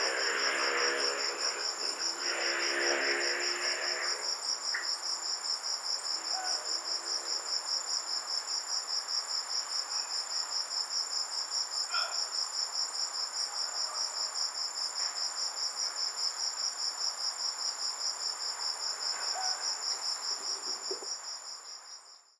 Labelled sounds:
Sunda Scops Owl (Otus lempiji)
- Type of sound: call